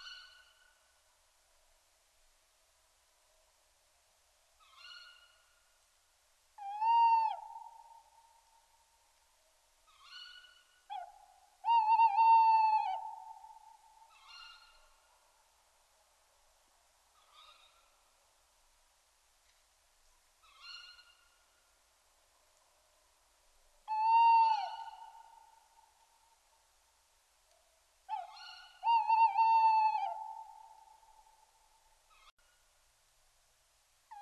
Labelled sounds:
Tawny Owl (Strix aluco)